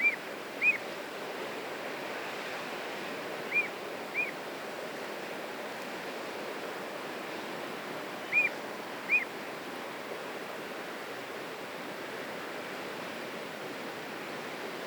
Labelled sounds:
Common Ringed Plover (Charadrius hiaticula)
- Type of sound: call